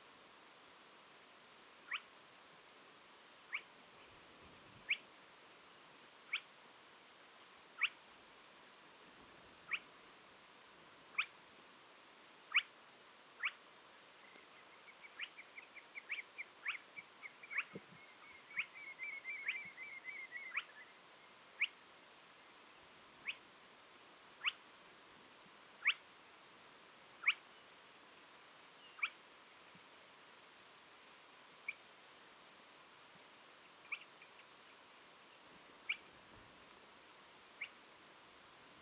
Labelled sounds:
Spotted Crake (Porzana porzana)
- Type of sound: song